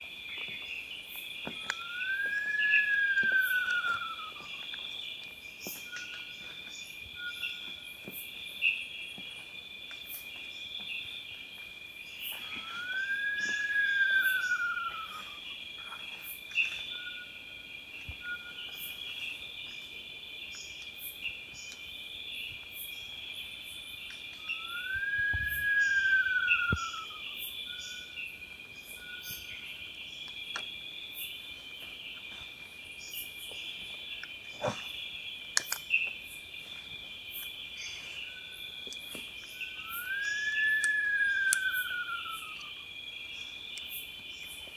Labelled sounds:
Sumatran Frogmouth (Batrachostomus poliolophus)
- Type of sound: song
- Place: Mount Kerinci, West Sumatra, Sumatra, Indonesia
- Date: 2009-08-28 21:03